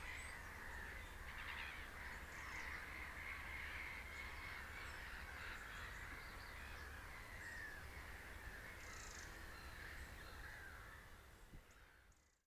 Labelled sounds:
Black-headed Gull (Chroicocephalus ridibundus)
- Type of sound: call